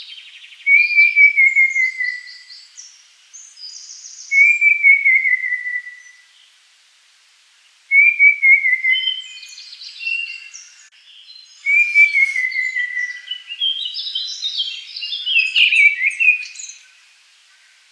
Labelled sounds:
Mistle Thrush (Turdus viscivorus)
- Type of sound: song